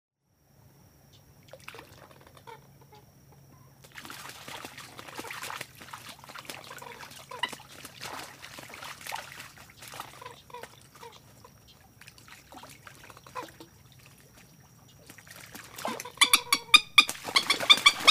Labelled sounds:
Common Gallinule (Gallinula galeata)
- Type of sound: call
- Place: Black Point Wildlife Drive, Merritt Island NWR, Florida, United States
- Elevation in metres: 0
- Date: 2015-12-14 08:32